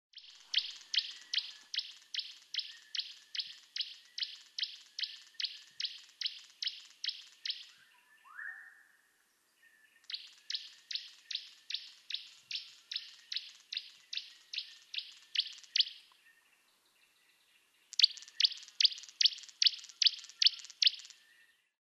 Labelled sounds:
Green-backed Camaroptera (Camaroptera brachyura)
- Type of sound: song
- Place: Xumeni Forest, Kwazulu-Natal, South Africa
- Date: 2014-10-30 10:00